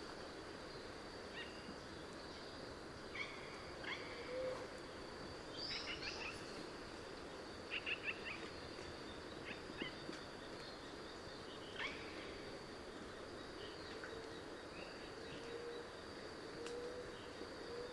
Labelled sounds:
Pacific Emerald Dove (Chalcophaps longirostris)
- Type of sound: song